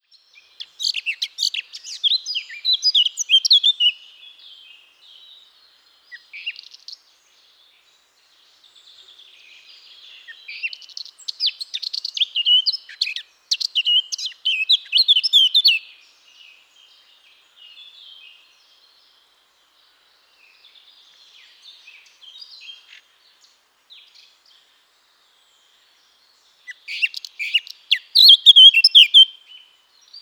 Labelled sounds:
Eurasian Blackcap (Sylvia atricapilla)
- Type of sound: song
- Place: Tartu, Tartu City, Tartu maakond, Estonia
- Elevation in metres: 60
- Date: 2021-06-05 10:00